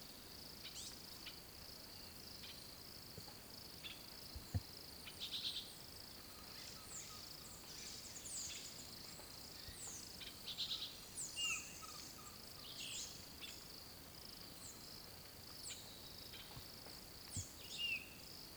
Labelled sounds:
Golden-rumped Euphonia (Chlorophonia cyanocephala)
- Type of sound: call